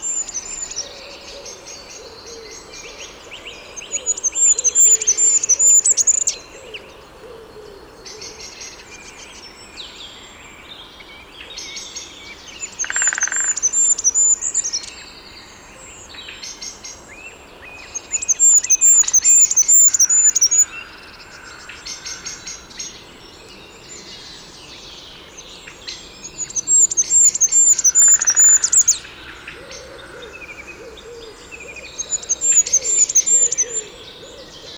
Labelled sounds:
Goldcrest (Regulus regulus)
- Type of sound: song